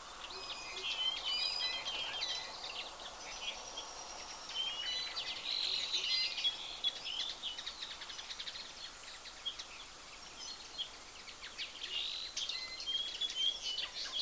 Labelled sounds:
Common Linnet (Linaria cannabina)